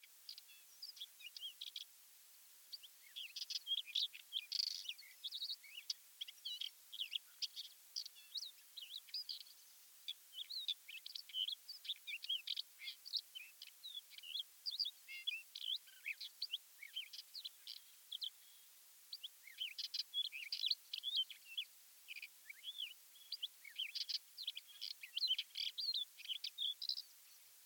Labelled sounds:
Black Wheatear (Oenanthe leucura)
- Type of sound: song
- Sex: male
- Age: adult
- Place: Ribera d'Ebre (near Riba-roja d'Ebre), Tarragona, Catalunya, Spain
- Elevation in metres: 140
- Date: 2020-01-31 07:30
- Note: High pass filter 6000